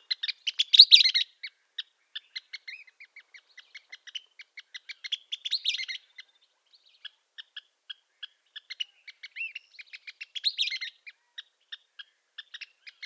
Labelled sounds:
Western Kingbird (Tyrannus verticalis)
- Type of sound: dawn song